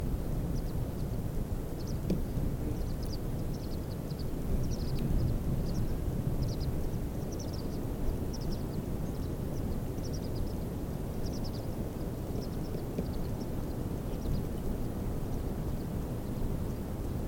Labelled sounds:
White Wagtail (Motacilla alba)
- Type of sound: flight call
- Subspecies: alba
- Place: Lège-Cap-Ferret, Gironde, Nouvelle-Aquitaine, France
- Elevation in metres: 10
- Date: 2020-10-10 10:02
- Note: Active migration